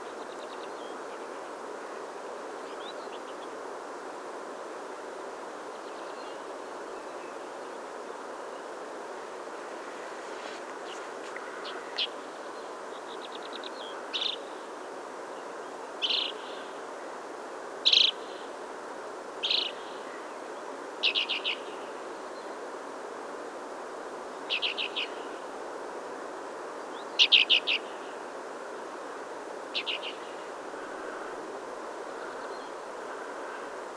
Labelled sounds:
Alpine Accentor (Prunella collaris)
- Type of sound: song